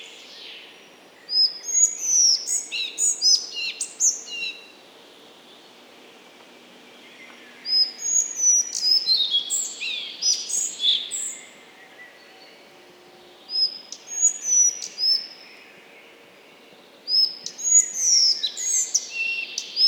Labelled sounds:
Collared Flycatcher (Ficedula albicollis)
- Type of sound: song